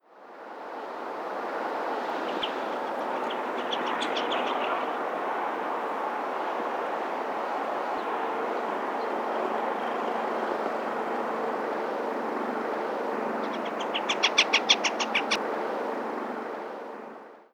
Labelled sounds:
Northern Harrier (Circus hudsonius)
- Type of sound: alarm call, bark series
- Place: Cayucos, San Luis Obispo County, California, United States
- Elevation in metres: 0
- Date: 2020-10-04 11:38